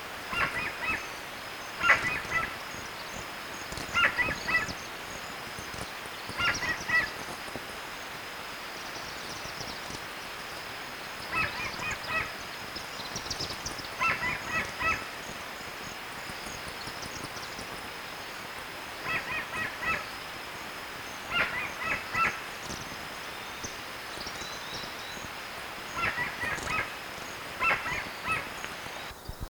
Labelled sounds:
Yungas Guan (Penelope bridgesi)
- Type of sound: call